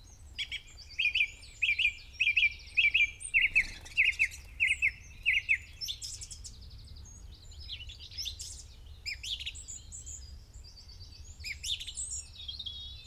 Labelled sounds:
Song Thrush (Turdus philomelos)
- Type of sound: song